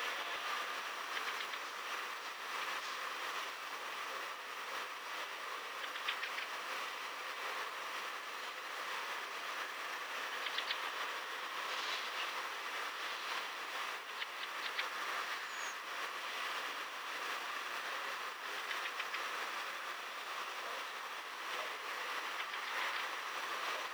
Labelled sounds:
Fieldfare (Turdus pilaris)
- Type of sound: nocturnal flight call
- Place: Plaça Vila VNG - Catalunya, Spain
- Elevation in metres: 20
- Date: 2022-12-22 03:10